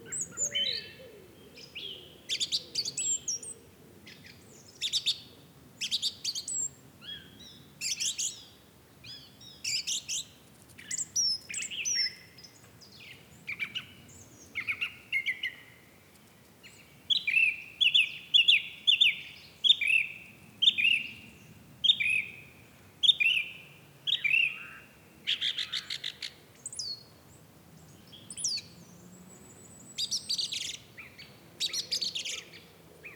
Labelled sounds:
Song Thrush (Turdus philomelos)
- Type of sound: song